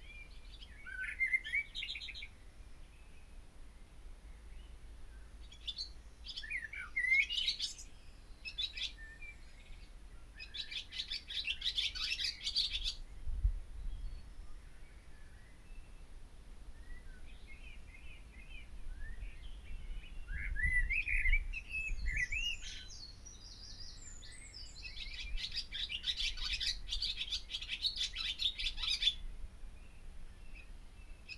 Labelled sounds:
Barn Swallow (Hirundo rustica)